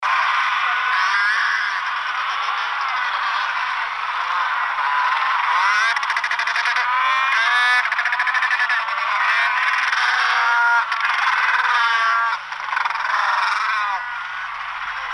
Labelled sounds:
Royal Penguin (Eudyptes schlegeli)
- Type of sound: call
- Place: Macquarie Island, Australia
- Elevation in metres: 0
- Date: 2000-11-30 08:00
- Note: taken of a video